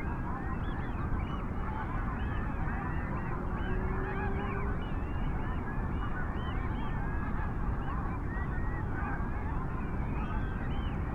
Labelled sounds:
Pink-footed Goose (Anser brachyrhynchus)